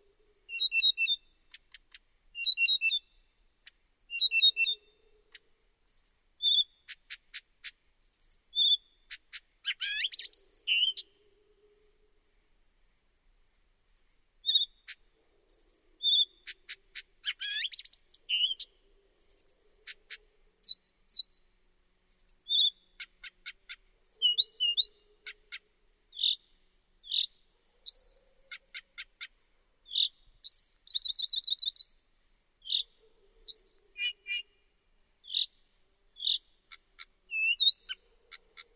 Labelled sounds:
Blyth's Reed Warbler (Acrocephalus dumetorum)
- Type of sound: song